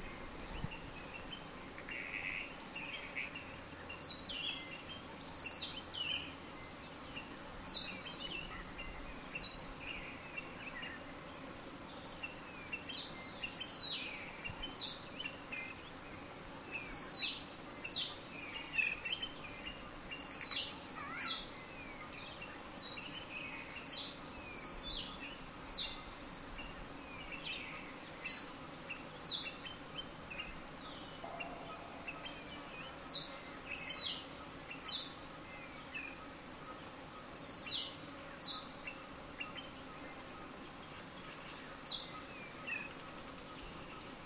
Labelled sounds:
Mountain Wagtail (Motacilla clara)
- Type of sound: song